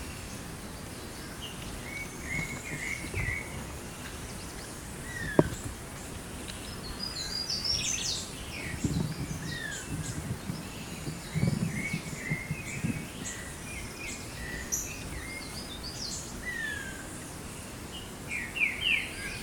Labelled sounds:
Green-winged Saltator (Saltator similis)